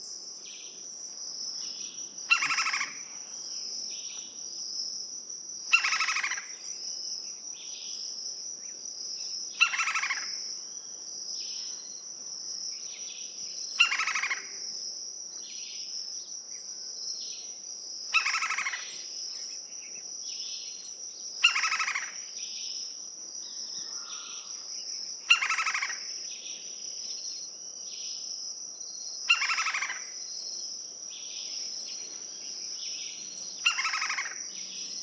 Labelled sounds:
Lineated Woodpecker (Dryocopus lineatus)
- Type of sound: call